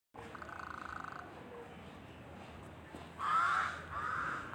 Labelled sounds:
Pied Crow (Corvus albus)
- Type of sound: call
- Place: Arusha, Arusha Urban, Arusha Region, Tanzania
- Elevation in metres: 1300
- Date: 2020-07-05 11:40